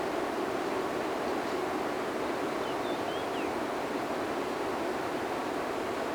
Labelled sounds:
Eurasian Blackcap (Sylvia atricapilla)
- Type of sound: nocturnal flight call
- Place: Montmorillon, Vienne, Nouvelle-Aquitaine, France
- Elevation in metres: 100
- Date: 2021-04-05 05:51